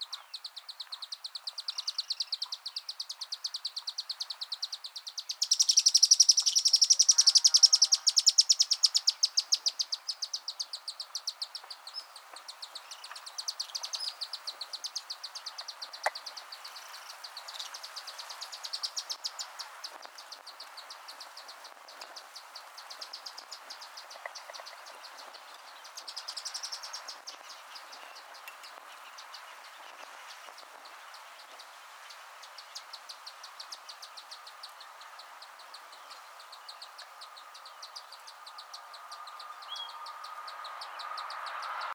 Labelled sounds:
Tawny Tit-Spinetail (Sylviorthorhynchus yanacensis)